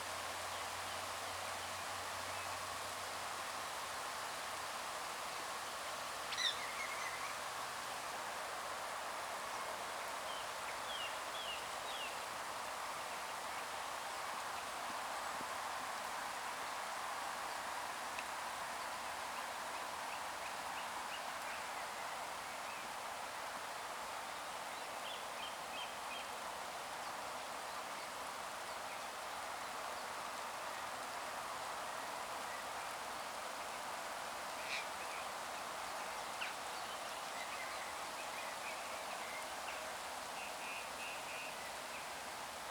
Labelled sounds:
Rose-ringed Parakeet (Psittacula krameri)